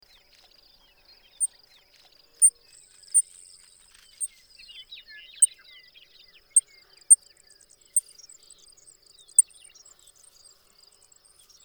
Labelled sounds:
Baird's Sparrow (Centronyx bairdii)
- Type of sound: flight call
- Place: Lemmon Lake Road, Grand River National Grasslands, Perkins Co., South Dakota, United States
- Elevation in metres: 720
- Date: 2012-06-08 20:00